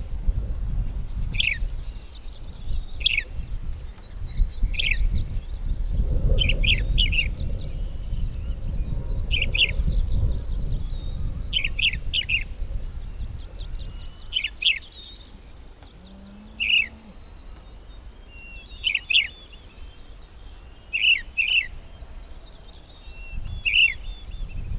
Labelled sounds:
Eastern Clapper Lark (Mirafra fasciolata)
- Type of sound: call